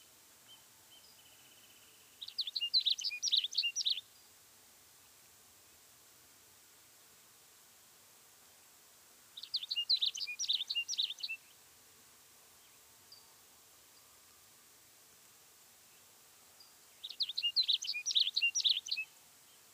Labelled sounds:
Bell's Sparrow (Artemisiospiza belli)
- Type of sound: song